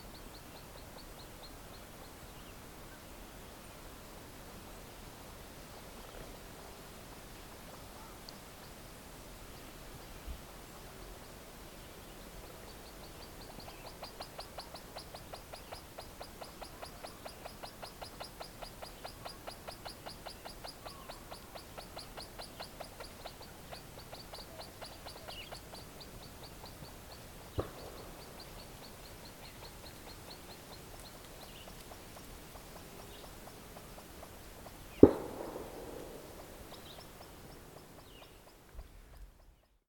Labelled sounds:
Ruffed Grouse (Bonasa umbellus)
- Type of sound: call